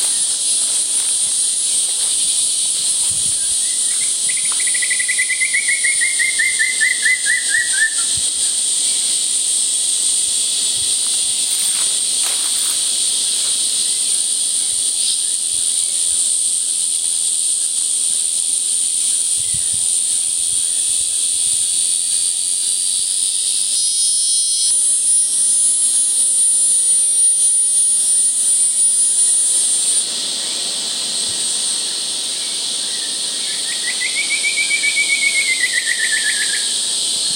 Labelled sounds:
Ivory-billed Woodcreeper (Xiphorhynchus flavigaster)
- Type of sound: song